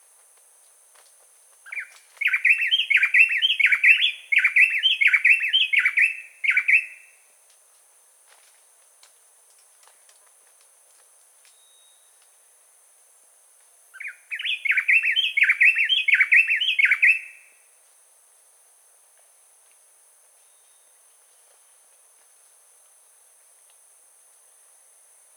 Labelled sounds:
Grey Wren (Cantorchilus griseus)
- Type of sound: song
- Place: Reserva Natural Palmarí, Rio Javarí, AM, Brazil
- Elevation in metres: 80
- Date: 2018-10-18 08:30